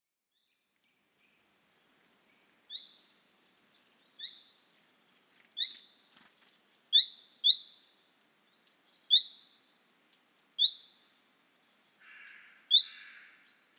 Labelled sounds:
Great Tit (Parus major)
- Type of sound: song
- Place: Sierra de Cazorla Comarca (near Cazorla), Jaén, Andalucía, Spain
- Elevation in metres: 1400
- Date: 2018-04-18 08:00